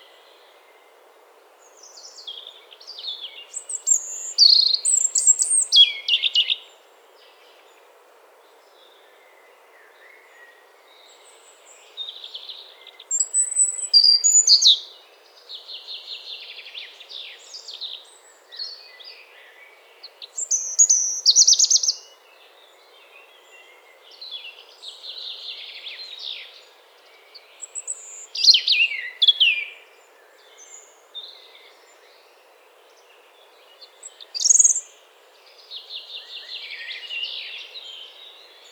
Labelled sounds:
European Robin (Erithacus rubecula)
- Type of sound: song